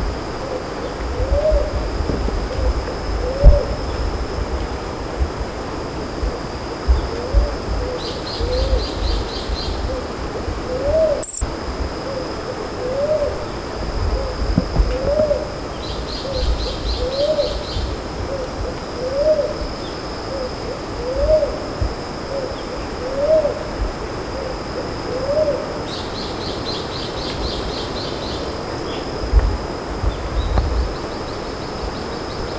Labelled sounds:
Philippine Cuckoo-Dove (Macropygia tenuirostris)
- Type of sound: call